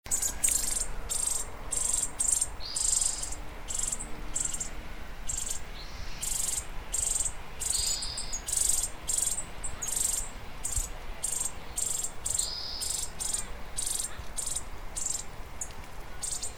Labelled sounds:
Chipping Sparrow (Spizella passerina)
- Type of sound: call
- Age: nestling
- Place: Swan Lake, Victoria, Vancouver Island, BC, Canada
- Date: 2012-07-04 20:17
- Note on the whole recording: Good quality. Begging calls from fledgling, tail about 80% of full length. Recorded on a Marantz PMD661 recorder using a Sennheiser ME66 microphone